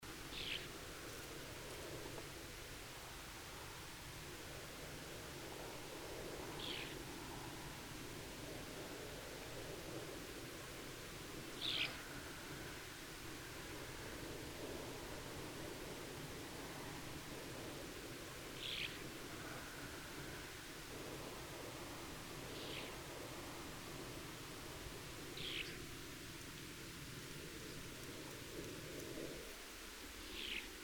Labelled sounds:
Corn Bunting (Emberiza calandra)
- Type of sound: alarm call, call, flight call
- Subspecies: calandra
- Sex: female, male
- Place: Domaniewice (near Krępa), Łowicz County, Lodzkie, Poland
- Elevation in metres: 90
- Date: 2013-03-23 17:30
- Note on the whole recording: alarm call probably on Sparrowhawk and usual calls, in the flight on the end